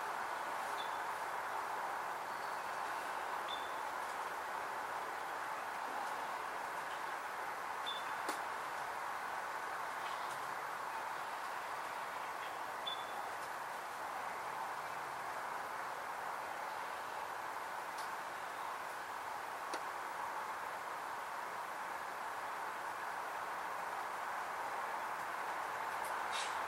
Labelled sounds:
Red-winged Blackbird (Agelaius phoeniceus)